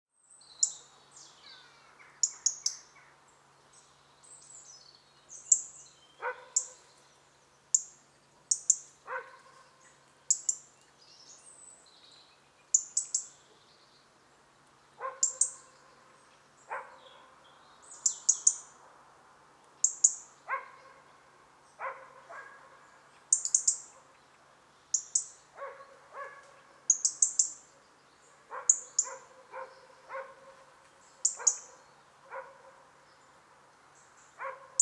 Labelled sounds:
European Robin (Erithacus rubecula)
- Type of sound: call
- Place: L'âne qui vole (near Cordes-sur-Ciel), Tarn, Occitanie, France
- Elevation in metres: 180
- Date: 2023-09-25 10:30